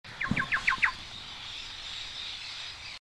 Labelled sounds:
Papyrus Gonolek (Laniarius mufumbiri)
- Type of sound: song
- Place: Mabamba Swamp, Uganda
- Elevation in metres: 1135
- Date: 2015-09-09 14:05